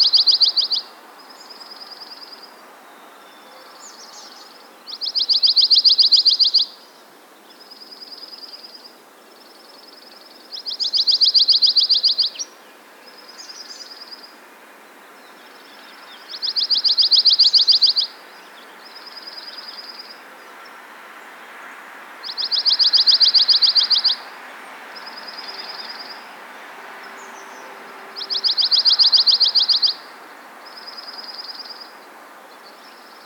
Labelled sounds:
Dark-eyed Junco (Junco hyemalis)
- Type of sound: song